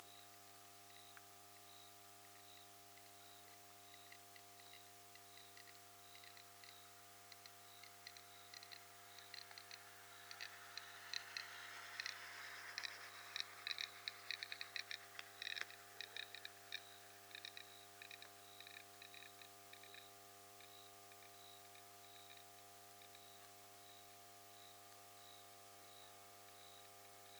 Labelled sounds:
Garganey (Spatula querquedula)
- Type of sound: nocturnal flight call
- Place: Stepnoy, Sozak, South Kazakhstan Province, Kazakhstan
- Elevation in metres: 260
- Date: 2022-04-30 01:47